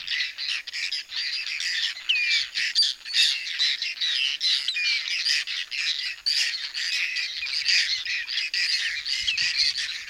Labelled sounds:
Whiskered Tern (Chlidonias hybrida)
- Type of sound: call
- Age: adult
- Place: Montsià (near Riumar), Tarragona, Catalunya, Spain
- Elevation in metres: 0
- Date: 2021-05-28 19:00